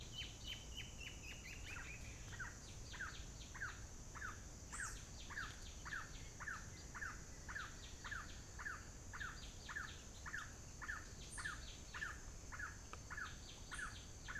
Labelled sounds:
Grey Antbird (Cercomacra cinerascens)
- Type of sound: song
- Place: Peru
- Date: 2009-07-28